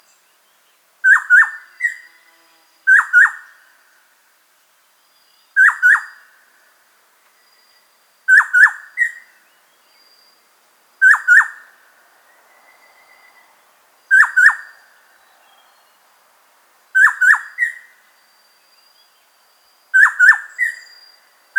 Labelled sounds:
Black-necklaced Scimitar Babbler (Erythrogenys erythrocnemis)
- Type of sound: song
- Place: Fanlu Township, Chiayi County, Taiwan Province, Taiwan
- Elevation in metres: 1200
- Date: 2017-03-08 11:30